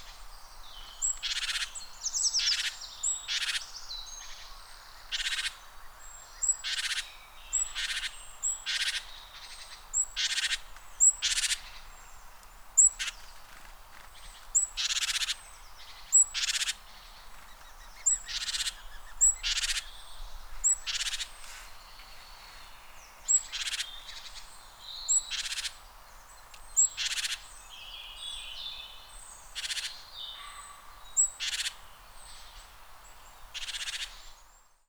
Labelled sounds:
Great Tit (Parus major)
- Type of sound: alarm call